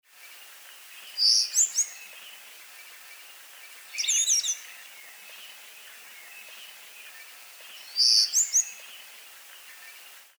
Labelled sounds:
White-headed Saw-wing (Psalidoprocne albiceps)
- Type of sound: flight call
- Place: Bugungu Airstrip, Murchinson Falls National Park, Uganda
- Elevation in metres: 750
- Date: 2015-03-12 07:26